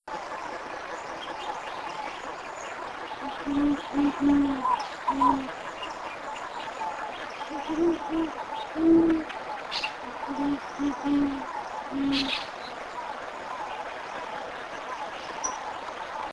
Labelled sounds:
Great Horned Owl (Bubo virginianus)
- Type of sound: song
- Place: Los Llanos - Hato el Cedral, Venezuela
- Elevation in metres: 90
- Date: 1995-02-11 00:00
- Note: Adult song